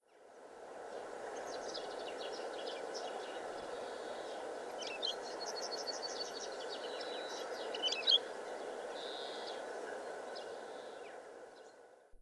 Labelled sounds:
Woodlark (Lullula arborea)
- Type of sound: flight call
- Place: Landsort, Nynäshamn Municipality, Stockholms län, Sweden
- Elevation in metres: 10
- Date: 2021-04-01 06:30
- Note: Passive recording on SM4